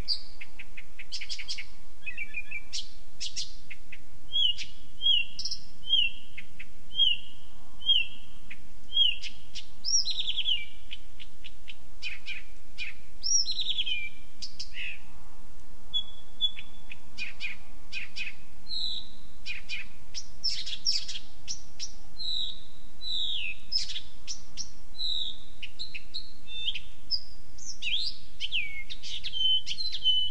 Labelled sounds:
Blyth's Reed Warbler (Acrocephalus dumetorum)
- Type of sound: song